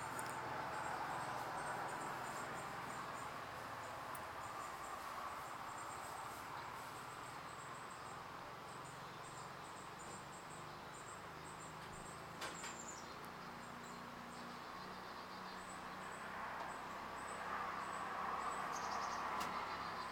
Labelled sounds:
Carolina Chickadee (Poecile carolinensis)